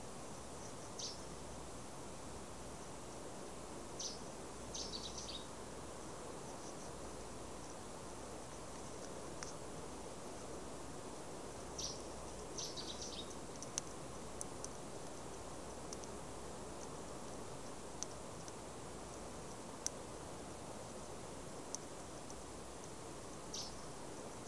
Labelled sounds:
Cetti's Warbler (Cettia cetti)
- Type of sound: song